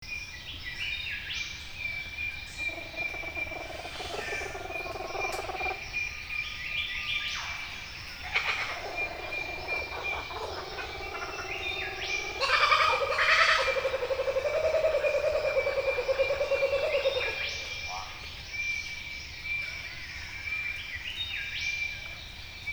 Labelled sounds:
Laughing Kookaburra (Dacelo novaeguineae)
- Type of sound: song
- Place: Yungaburra, Queensland, Australia
- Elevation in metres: 700
- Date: 2011-11-03 05:30